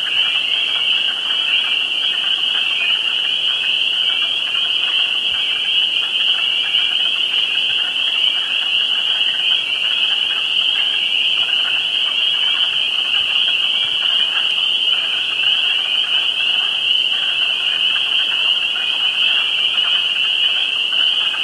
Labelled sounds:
Wood Frog (Boreorana sylvatica)
- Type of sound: advertisement call